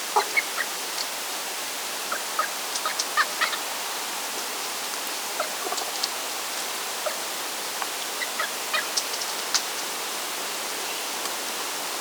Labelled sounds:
Griffon Vulture (Gyps fulvus)
- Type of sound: call, various calls
- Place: Parque Nacional de Monfragüe (near Torrejón el Rubio), Cáceres, Extremadura, Spain
- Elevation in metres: 260
- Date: 2018-07-01 07:00